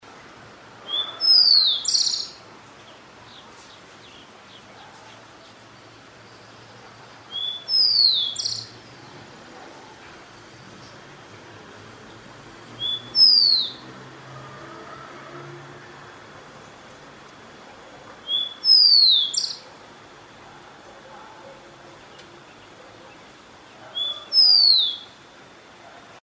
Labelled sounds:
Rufous-collared Sparrow (Zonotrichia capensis)
- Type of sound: song
- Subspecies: costaricensis
- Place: Hoya de Loja - Área Urbana, Ecuador
- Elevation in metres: 2100
- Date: 2012-09-05 09:30
- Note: Especie muy común al interior de la ciudad y sus alrededores. Individuo registrado en el centro de la ciudad